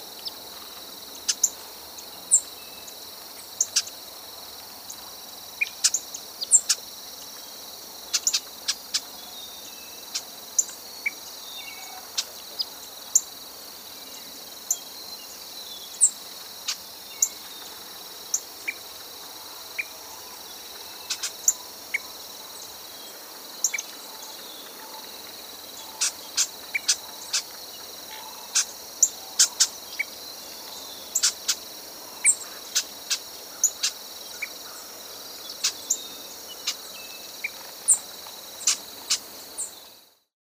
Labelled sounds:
Ash-throated Flycatcher (Myiarchus cinerascens)
- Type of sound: call